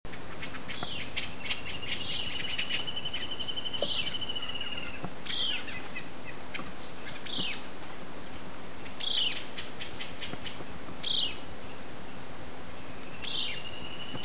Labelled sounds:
Black-capped Foliage-gleaner (Philydor atricapillus)
- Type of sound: call
- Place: Reserva Volta Velha, Itapoá, SC, Brazil
- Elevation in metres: 12